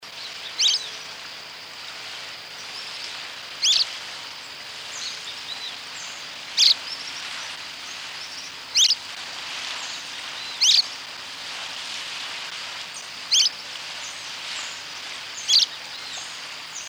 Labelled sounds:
Orange-fronted Yellow Finch (Sicalis columbiana)
- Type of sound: call
- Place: Ponta Negra, Manaus, Amazonas State, Brazil
- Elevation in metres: 30
- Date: 2002-02-10 09:32
- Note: Hotel Tropical - on low wall beside river